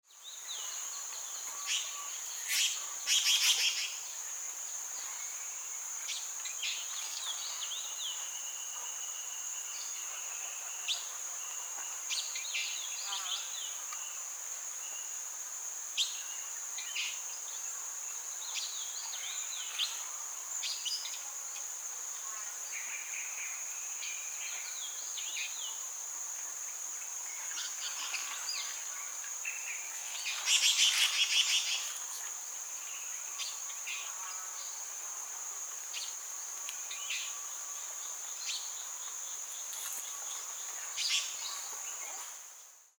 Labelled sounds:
Crested Malimbe (Malimbus malimbicus)
- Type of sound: alarm call, call
- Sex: male
- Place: Sempaya, Semuliki National Park, Bundibugyo, Western Region, Uganda
- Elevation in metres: 700
- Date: 2015-03-08 11:46
- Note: One male and another unidentified individual chasing each other at mid level. Habitat: secondary evergreen forest